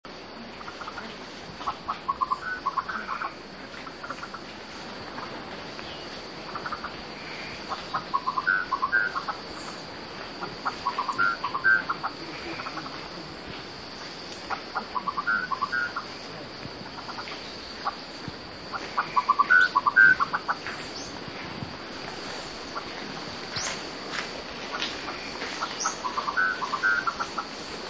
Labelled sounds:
Song Wren (Cyphorhinus phaeocephalus)
- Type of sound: song
- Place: Lower road, near Pinas, El Oro, Ecuador
- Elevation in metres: 900
- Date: 1990-07-15